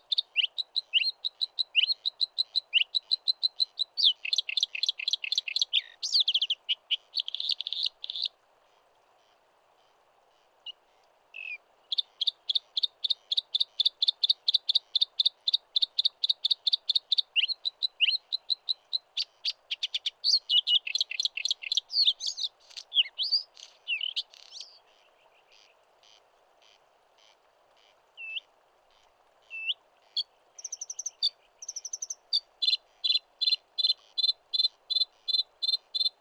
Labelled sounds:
Bluethroat (Luscinia svecica)
- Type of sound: song